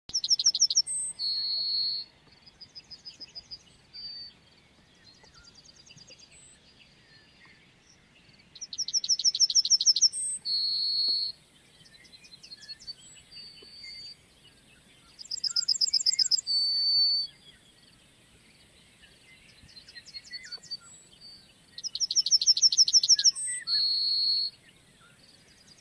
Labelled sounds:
Yellowhammer (Emberiza citrinella)
- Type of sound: song
- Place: Brandenburg (near Spreenhagen), Brandenburg, Germany
- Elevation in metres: 40
- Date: 2017-06-11 04:17